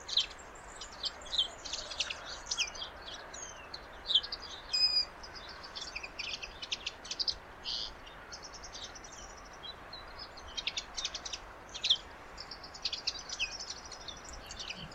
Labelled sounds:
Common Linnet (Linaria cannabina)
- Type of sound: song